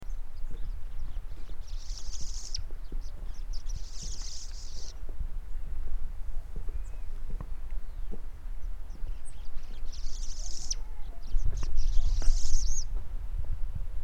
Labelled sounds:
Blue-and-white Swallow (Pygochelidon cyanoleuca)
- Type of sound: song
- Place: Jardin, Antioquia, Colombia
- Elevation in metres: 2900
- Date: 2008-02-09 09:55
- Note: Birds were singing a lot these days